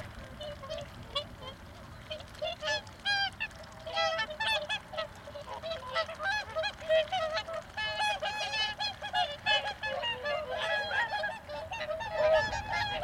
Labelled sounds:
Whooper Swan (Cygnus cygnus)